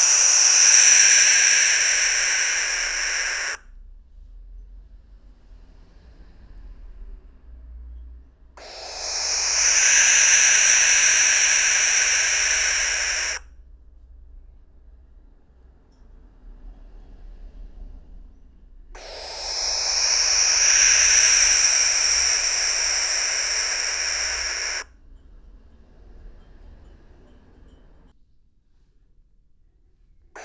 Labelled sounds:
American Barn Owl (Tyto furcata)
- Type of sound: alarm call